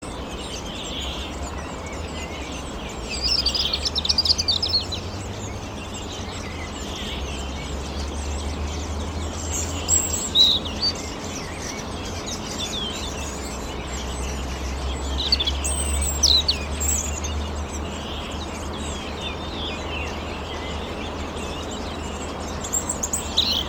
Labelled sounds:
European Robin (Erithacus rubecula)
- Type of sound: song
- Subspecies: tataricus
- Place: Cheboksary, gorod Cheboksary, Республика Чувашская - Чувашия, Russian Federation
- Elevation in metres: 190
- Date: 2020-04-15 07:00